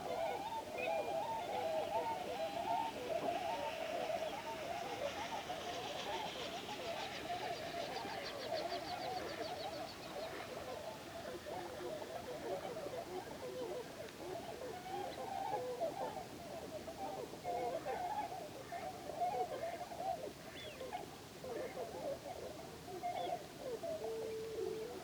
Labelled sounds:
Tundra Swan (Cygnus columbianus)
- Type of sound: song